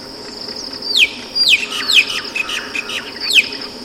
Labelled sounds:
Common Myna (Acridotheres tristis)
- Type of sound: call, song
- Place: Sigiriya forest, Sri Lanka
- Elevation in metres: 200
- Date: 2014-12-10 15:30